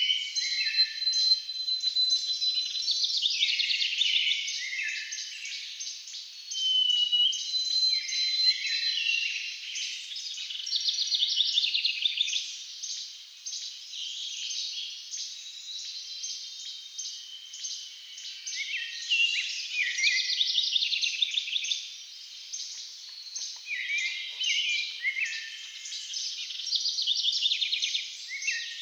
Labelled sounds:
House Wren (Troglodytes aedon)
- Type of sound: song